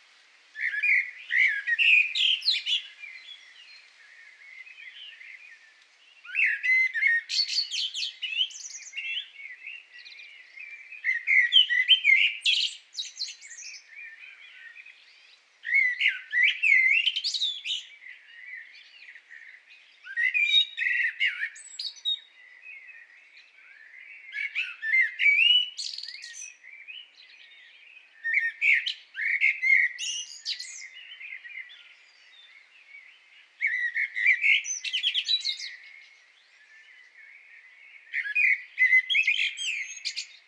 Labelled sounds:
Common Blackbird (Turdus merula)
- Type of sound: song